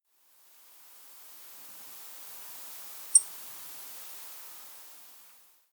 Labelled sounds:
Song Thrush (Turdus philomelos)
- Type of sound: aberrant, flight call, nocturnal flight call
- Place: Arnhem, Arnhem, Gelderland, Netherlands
- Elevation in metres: 10
- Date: 2019-10-03 23:24
- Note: Abberant sonogram. It has a secondary lower frequency band.. rarely seen